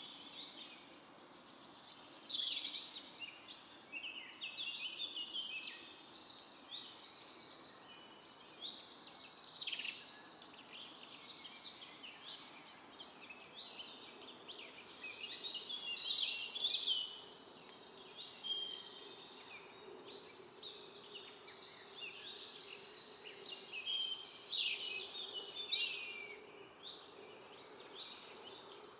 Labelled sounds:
Collared Flycatcher (Ficedula albicollis)